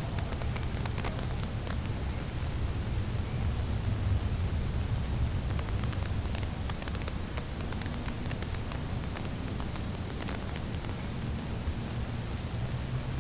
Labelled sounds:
Great Horned Owl (Bubo virginianus)
- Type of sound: call